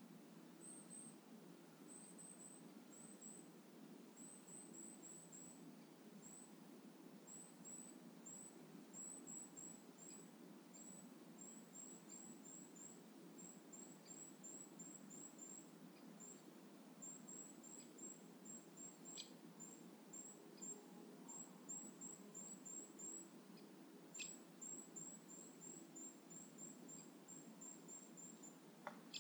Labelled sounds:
Goldcrest (Regulus regulus)
- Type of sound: call